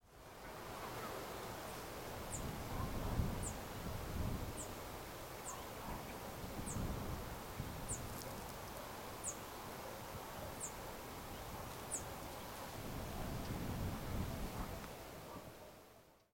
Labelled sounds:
Cirl Bunting (Emberiza cirlus)
- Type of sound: call
- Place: Alvega e Concavada (near Concavada), Abrantes, Santarém, Portugal
- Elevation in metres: 70
- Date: 2021-02-02 05:30